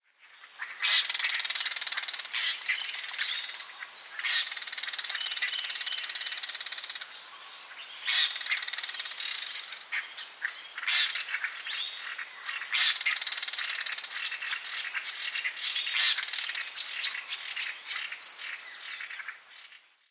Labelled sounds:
Black-backed Puffback (Dryoscopus cubla)
- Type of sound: call
- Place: Ndlambe Local Municipality (near Port Alfred), Western District, Eastern Cape, South Africa
- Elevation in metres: 0
- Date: 2022-06-02 11:06
- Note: At least two birds interacting in a wooded valley, dense bush